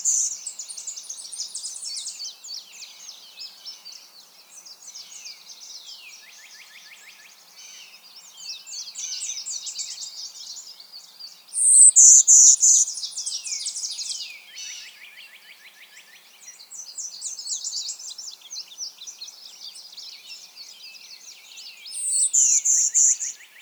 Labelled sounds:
Golden-winged Warbler (Vermivora chrysoptera)
- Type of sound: song